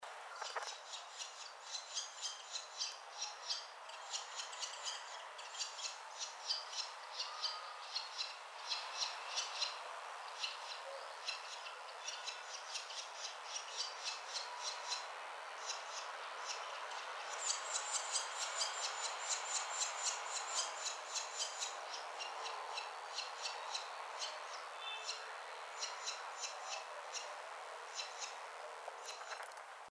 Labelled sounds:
Chestnut-collared Swallow (Petrochelidon rufocollaris)
- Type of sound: begging call
- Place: Lambayeque, Lambayeque dept., Peru
- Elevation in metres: 20
- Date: 2010-06-16 16:40
- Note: Begging calls of nearly-fledged young at nesting colony. This was within town, so there is traffic noise. Nests were on underside of derelict building roof